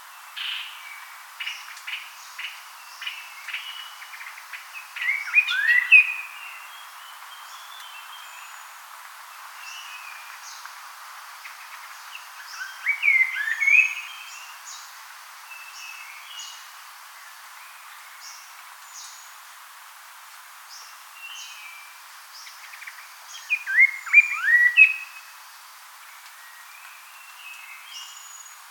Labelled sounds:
Tanzanian Illadopsis (Illadopsis distans)
- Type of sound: song